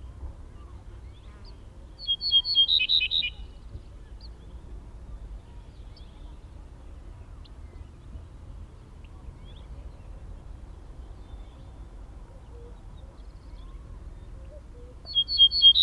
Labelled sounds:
Grey-necked Bunting (Emberiza buchanani)
- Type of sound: song